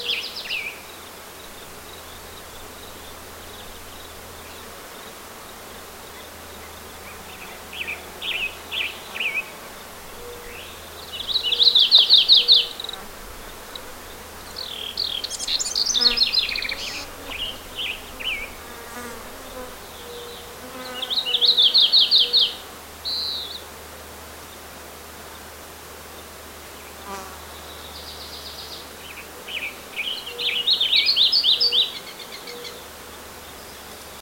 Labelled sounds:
Painted Whitestart (Myioborus pictus)
- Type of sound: song